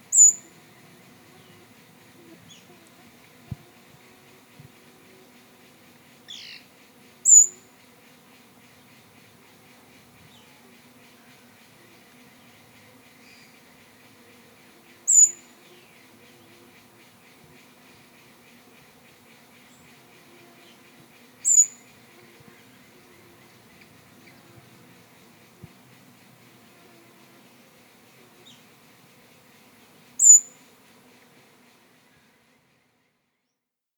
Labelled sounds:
Pale-bellied Hermit (Phaethornis anthophilus)
- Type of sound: call